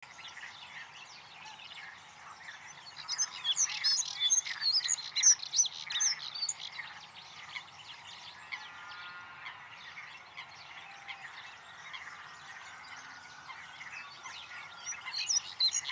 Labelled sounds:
Moussier's Redstart (Phoenicurus moussieri)
- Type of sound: song
- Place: Oued Massa, Morocco
- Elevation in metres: 20
- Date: 2000-03-02 17:30